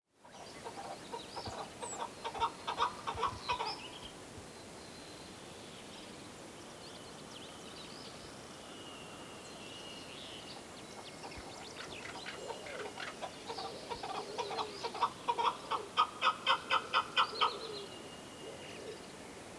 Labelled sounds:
Chukar Partridge (Alectoris chukar)
- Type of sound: song
- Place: Khakestar, Razavi Khorasan Province, Iran
- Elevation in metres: 1800
- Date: 2022-05-02 12:15